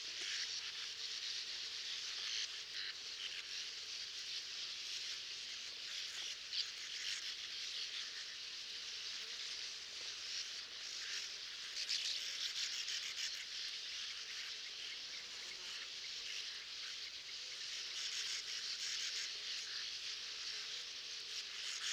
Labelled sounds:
Sand Martin (Riparia riparia)